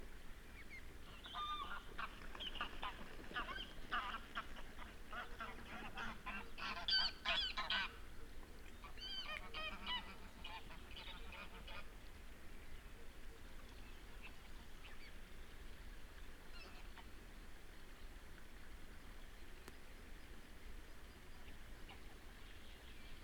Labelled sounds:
Greylag Goose (Anser anser)
- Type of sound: call
- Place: Dervaig, Argyll and Bute, United Kingdom
- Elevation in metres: 0
- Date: 2015-04-13 06:14